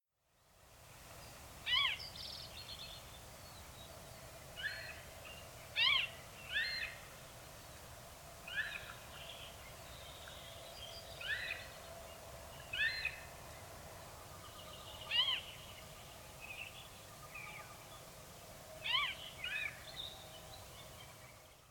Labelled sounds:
Western Marsh Harrier (Circus aeruginosus)
- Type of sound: song
- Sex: female, male
- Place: Skärjavan, Rönnholm, Nordmaling Municipality, Västerbottens län, Sweden
- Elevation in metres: 10
- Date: 2020-05-05 06:00
- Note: Male and female calling to each other